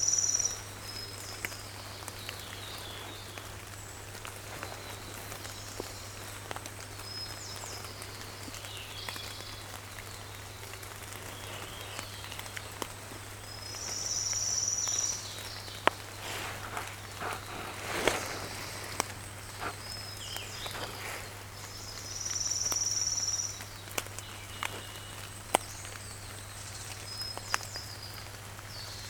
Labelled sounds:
Pale-legged Leaf Warbler (Phylloscopus tenellipes)
- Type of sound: song